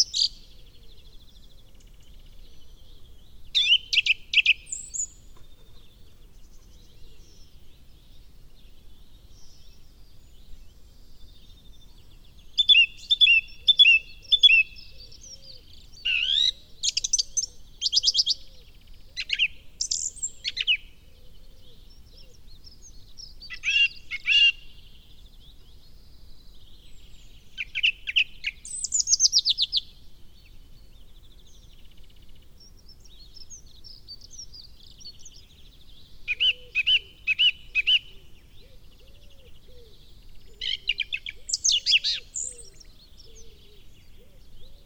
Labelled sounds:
Song Thrush (Turdus philomelos)
- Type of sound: song